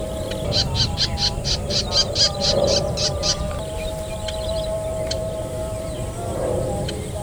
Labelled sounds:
Baikal Bush Warbler (Locustella davidi)
- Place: North 24 Parganas (near Kolkata), Presidency Division, West Bengal, India
- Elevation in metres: 0
- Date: 2023-03-31 16:00